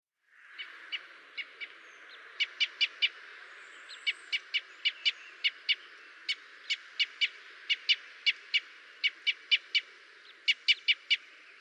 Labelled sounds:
Red Crossbill (Loxia curvirostra)